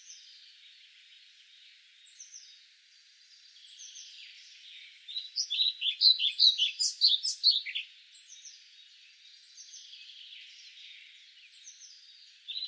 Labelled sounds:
European Pied Flycatcher (Ficedula hypoleuca)
- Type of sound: song